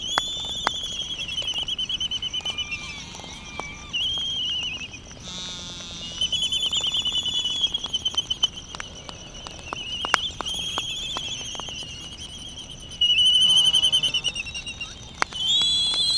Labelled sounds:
Laysan Albatross (Phoebastria immutabilis)